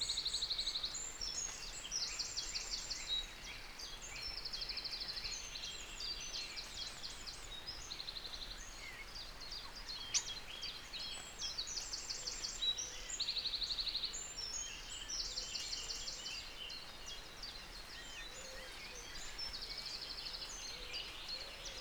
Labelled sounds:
Eurasian Wren (Troglodytes troglodytes)